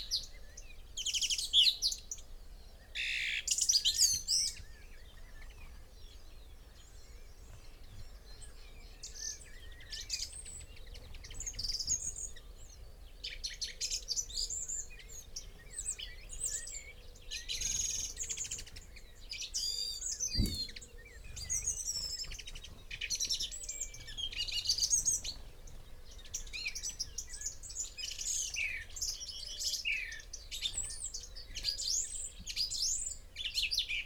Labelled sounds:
Song Thrush (Turdus philomelos)
- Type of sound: song